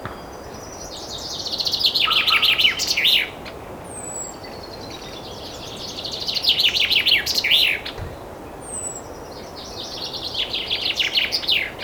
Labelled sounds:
Common Chaffinch (Fringilla coelebs)
- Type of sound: song